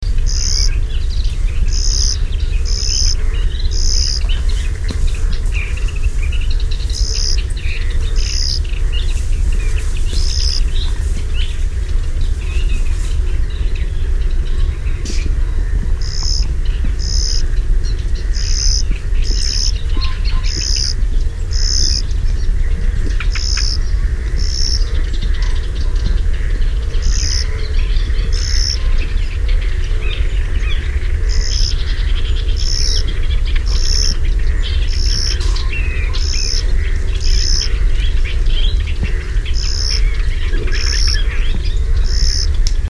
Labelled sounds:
Baikal Bush Warbler (Locustella davidi)
- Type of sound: song
- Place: Happy Island, Hebei, China
- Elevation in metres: 10